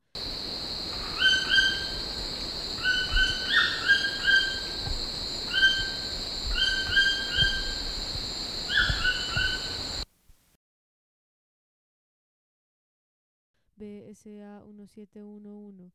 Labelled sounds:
White-throated Toucan (Ramphastos tucanus)
- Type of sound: song
- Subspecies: cuvieri
- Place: PNN Chiribiquete, Solano, Caquetá, Colombia
- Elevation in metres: 350
- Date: 2000-01-01